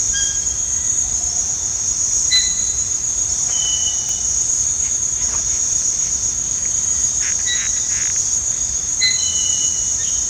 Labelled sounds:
Black-headed Parrot (Pionites melanocephalus)
- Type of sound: duet